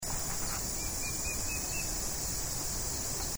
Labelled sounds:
Moluccan Drongo-Cuckoo (Surniculus musschenbroeki)
- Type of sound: song
- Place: Foli, Halmahera, Indonesia
- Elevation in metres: 150
- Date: 2011-08-22 07:40
- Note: The song of this newly recognised species seems to be very consistent most of the time, but on this occasion it gave an isolated (ie not part of a series) short call